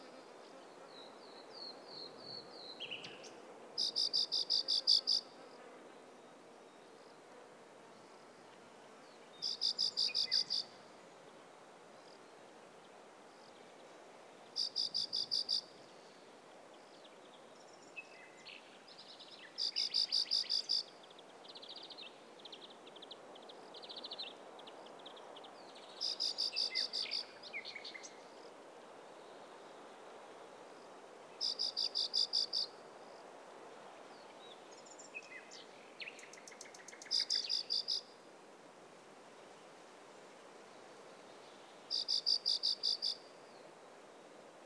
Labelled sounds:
Cirl Bunting (Emberiza cirlus)
- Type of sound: song